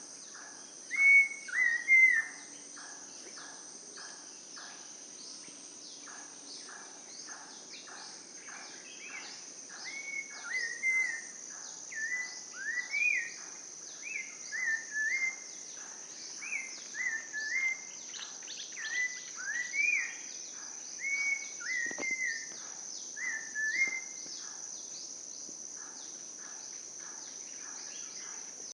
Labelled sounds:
Abbott's Babbler (Malacocincla abbotti)
- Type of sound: song